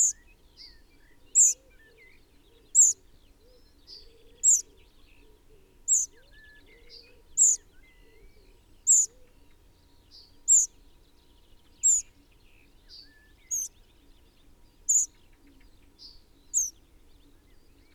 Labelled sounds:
Eurasian Wren (Troglodytes troglodytes)